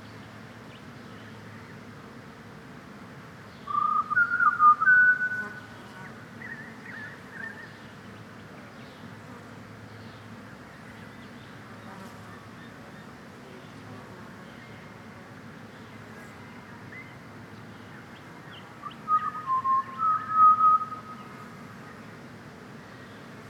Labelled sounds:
Pied Butcherbird (Cracticus nigrogularis)
- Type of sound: dawn song